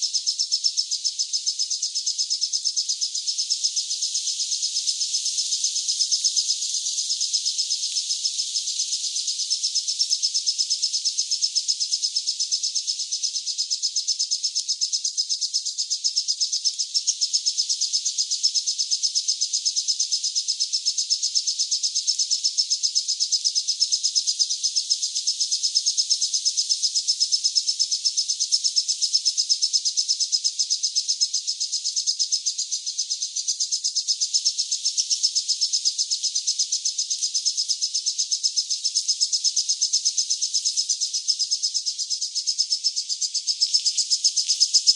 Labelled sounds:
Pemba Sunbird (Cinnyris pembae)
- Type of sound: alarm call